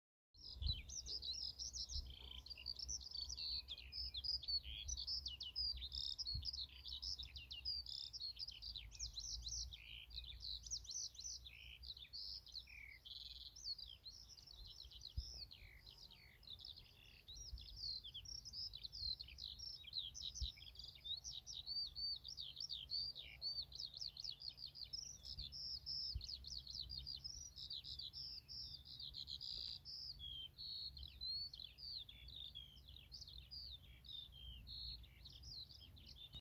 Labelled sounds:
Eurasian Skylark (Alauda arvensis)
- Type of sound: song
- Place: Celico, Province of Cosenza, Calabria, Italy
- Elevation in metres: 1100
- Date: 2022-05-24 18:00